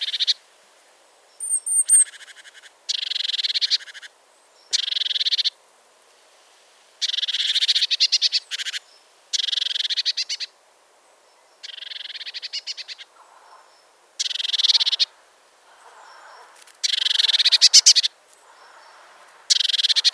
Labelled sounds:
Eurasian Blue Tit (Cyanistes caeruleus)
- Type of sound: alarm call